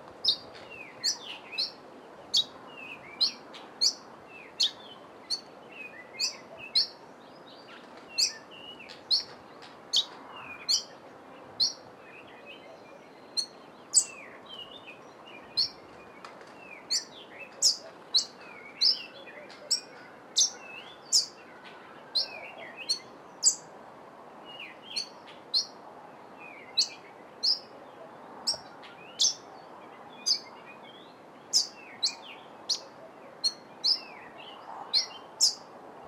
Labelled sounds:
Pin-tailed Whydah (Vidua macroura)
- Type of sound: song